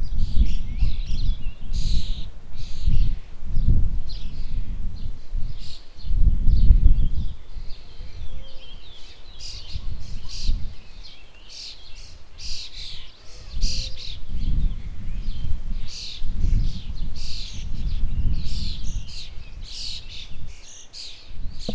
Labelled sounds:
Common Starling (Sturnus vulgaris)